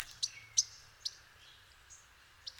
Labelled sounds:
Audubon's Warbler (Setophaga auduboni)
- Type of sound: flight call
- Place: MEX, Oax, oaxaca Jardin Botanico, Mexico
- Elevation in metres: 1600
- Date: 2020-10-25 10:30
- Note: Bird release and recorded. Wildtronics mono amplified, Tascam DR05 Audacity normalized -10 db, aufilter for low noise